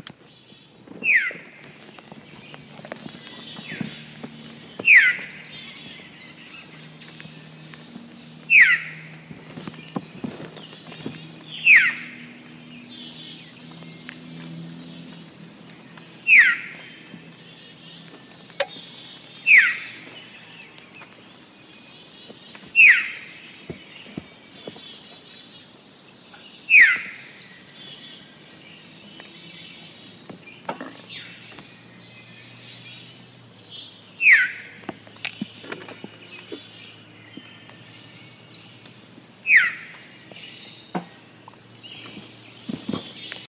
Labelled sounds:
Veery (Catharus fuscescens)
- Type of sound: alarm call